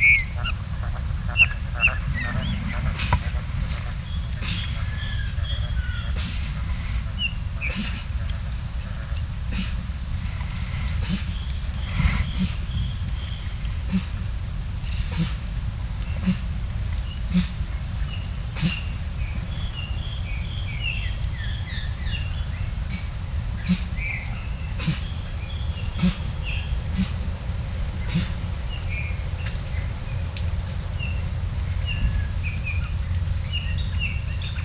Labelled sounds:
Eurasian Bullfinch (Pyrrhula pyrrhula)